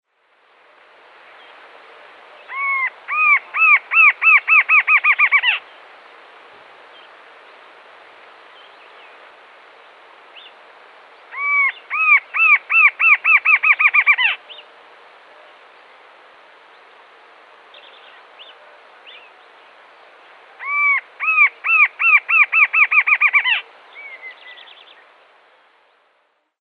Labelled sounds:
Rufous-winged Antshrike (Thamnophilus torquatus)
- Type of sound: song
- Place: Mbaracayu, Aguara nu, Canindeyu, Paraguay
- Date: 2000-11-13